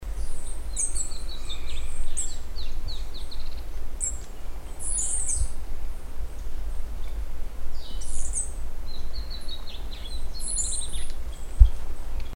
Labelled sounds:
Bertoni's Antbird (Drymophila rubricollis)
- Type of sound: song
- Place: Parque Estadual da Serra do Tabuleiro, São Bonifácio, Santa Catarina, Brazil
- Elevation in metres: 900
- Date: 2016-09-07 08:52
- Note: 5-10 min after playback